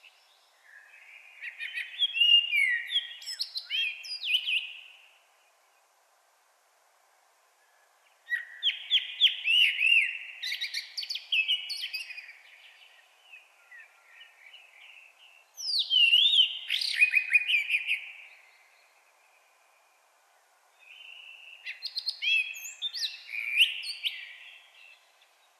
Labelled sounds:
Chinese Blackbird (Turdus mandarinus)